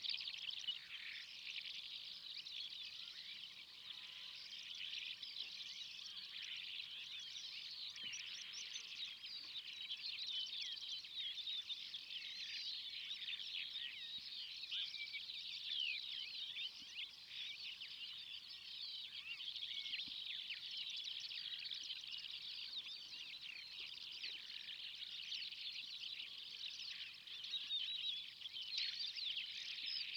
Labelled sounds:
Dupont's Lark (Chersophilus duponti)
- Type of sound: song